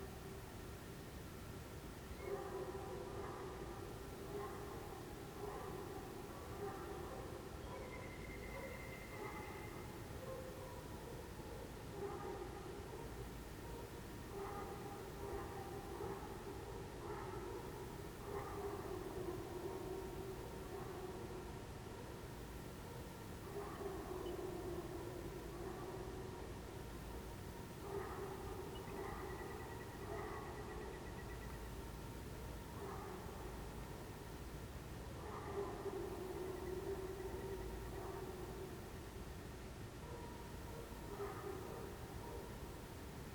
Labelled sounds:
Little Grebe (Tachybaptus ruficollis)
- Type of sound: flight call
- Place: Presly, Cher, Centre-Val de Loire, France
- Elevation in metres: 200
- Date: 2021-04-14 05:00
- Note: Hello, I'm not sure it's a Little Grebe : could sommeone explain me differencies on spectro between Tachybuptus ans Numenius phaeopus ? freq, first call